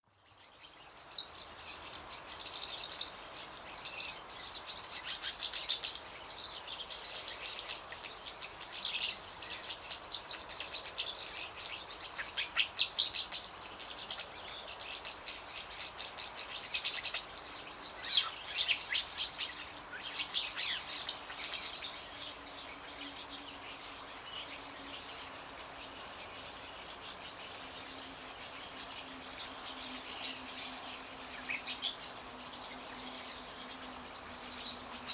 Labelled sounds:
Rosy Starling (Pastor roseus)
- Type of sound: call, song
- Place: Sentina Natural Regional Reserve, San Benedetto del Tronto, AP, Italy
- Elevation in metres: 0
- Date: 2018-05-28 17:30
- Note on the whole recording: About 30 individuals roosting into the reed bed